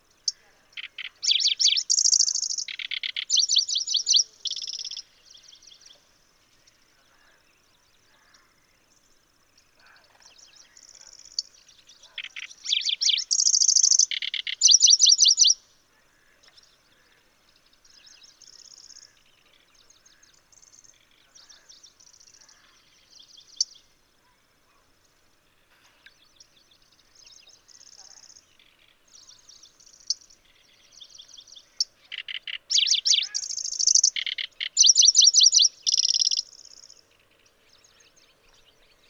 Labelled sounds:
Pallas's Grasshopper Warbler (Helopsaltes certhiola)
- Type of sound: song